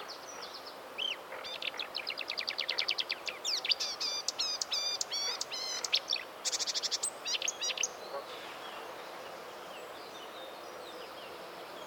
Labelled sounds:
Marsh Warbler (Acrocephalus palustris)
- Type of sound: song